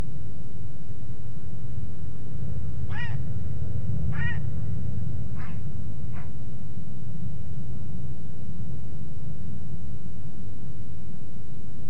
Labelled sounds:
Grey Heron (Ardea cinerea)
- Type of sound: nocturnal flight call
- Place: Carne, Wexford, County Wexford, Ireland
- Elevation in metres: 0
- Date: 2022-11-14 02:30